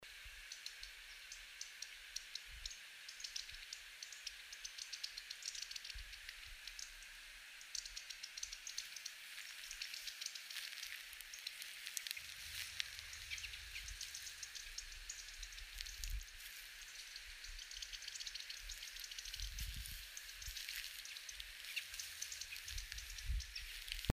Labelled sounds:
California Quail (Callipepla californica)
- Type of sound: alarm call
- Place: Merced River, Mariposa County, California, United States
- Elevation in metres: 340
- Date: 2016-08-25 19:00
- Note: Big group of quails calling. Editing: High-pass filter, cutoff frequency 2kHz, some amplification. Equipment: Olympus WS-822 digital recorder with Audio-technica ATR 6550 shotgun